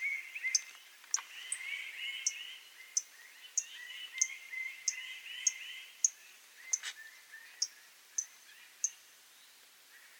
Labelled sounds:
Dark-eyed Junco (Junco hyemalis)
- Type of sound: call